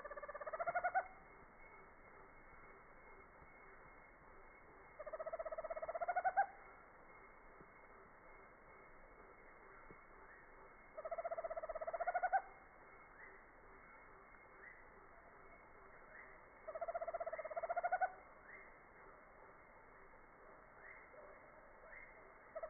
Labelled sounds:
Tropical Screech Owl (Megascops choliba)
- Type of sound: song